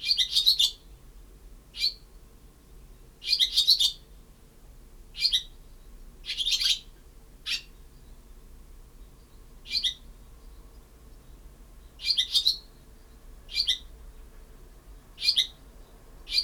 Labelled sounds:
Barn Swallow (Hirundo rustica)
- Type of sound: call